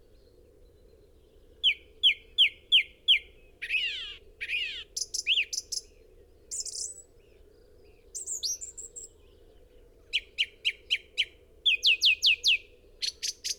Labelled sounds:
Song Thrush (Turdus philomelos)
- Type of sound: song